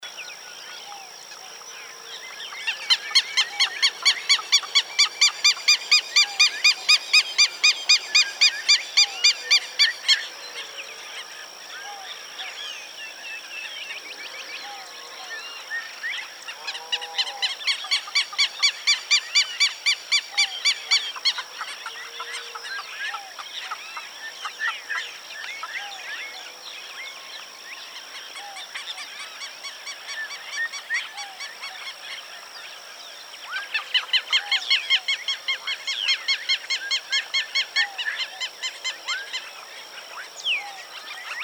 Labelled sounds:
Southern Lapwing (Vanellus chilensis)
- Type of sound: call
- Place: La Paz, Departamento de La Paz, Honduras
- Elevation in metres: 600
- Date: 2020-07-18 06:00